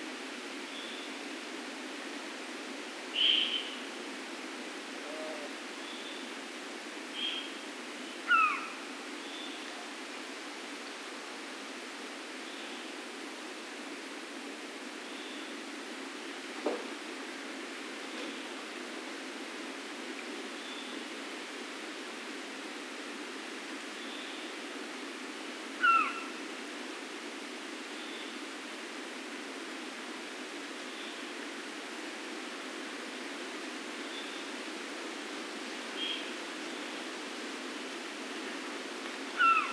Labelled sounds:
Australian Owlet-nightjar (Aegotheles cristatus)
- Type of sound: call